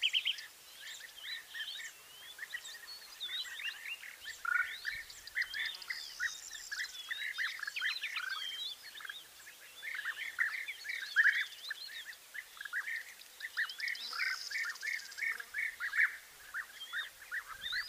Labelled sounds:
European Bee-eater (Merops apiaster)